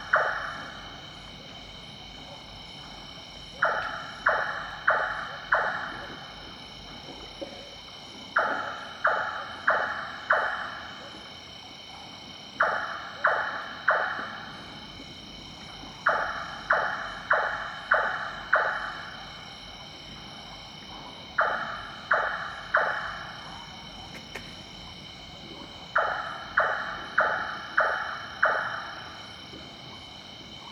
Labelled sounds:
Large-tailed Nightjar (Caprimulgus macrurus)
- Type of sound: song